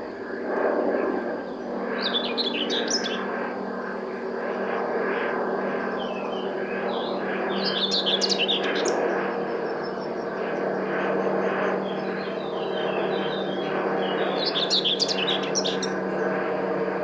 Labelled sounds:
Common Whitethroat (Curruca communis)